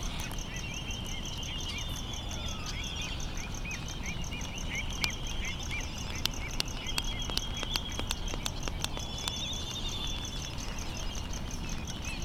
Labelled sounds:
Laysan Albatross (Phoebastria immutabilis)